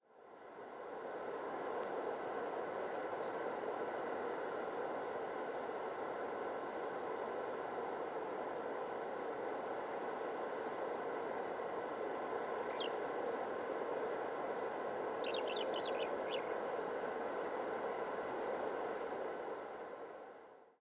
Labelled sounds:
Eurasian Skylark (Alauda arvensis)
- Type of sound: nocturnal flight call
- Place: Landsort, Nynäshamn Municipality, Stockholms län, Sweden
- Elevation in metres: 10
- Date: 2021-03-27 03:00
- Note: Nocmig Recording